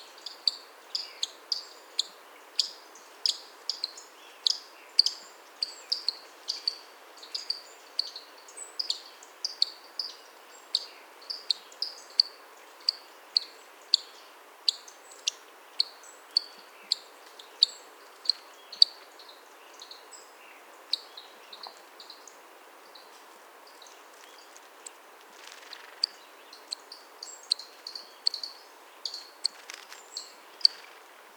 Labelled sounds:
White-throated Treerunner (Pygarrhichas albogularis)
- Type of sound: call